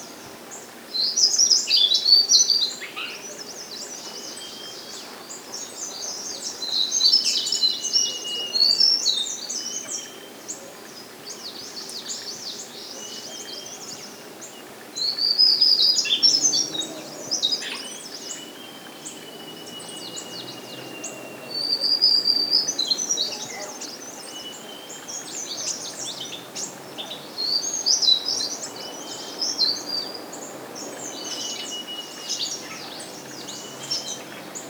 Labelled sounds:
Himalayan Shortwing (Brachypteryx cruralis)
- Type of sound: song
- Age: adult
- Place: Ang Ka Summit Trail, Doi Inthanon National Park, Thailand
- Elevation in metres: 2500
- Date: 2024-02-27 06:30